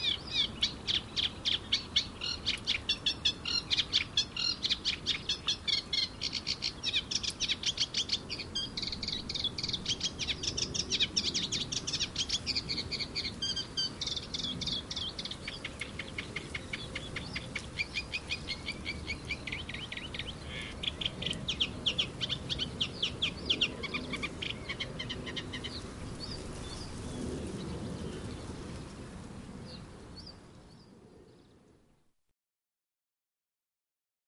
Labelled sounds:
Eurasian Reed Warbler (Acrocephalus scirpaceus)
- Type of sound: song